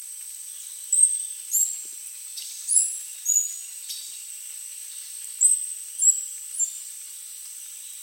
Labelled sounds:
Golden-spangled Piculet (Picumnus exilis)
- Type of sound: song
- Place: Montsinéry-Tonnegrande, Rivière des Cascades, French Guiana
- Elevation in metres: 10
- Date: 2018-12-16 10:30